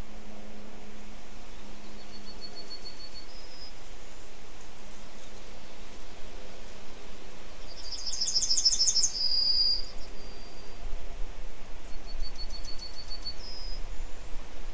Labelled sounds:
Yellowhammer (Emberiza citrinella)
- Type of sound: song